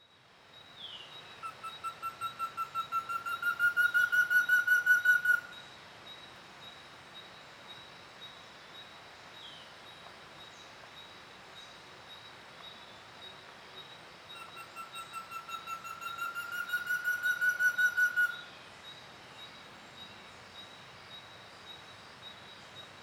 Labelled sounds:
Black-headed Antthrush (Formicarius nigricapillus)